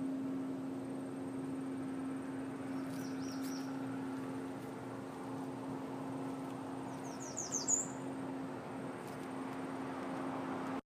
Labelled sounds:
American Redstart (Setophaga ruticilla)
- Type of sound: song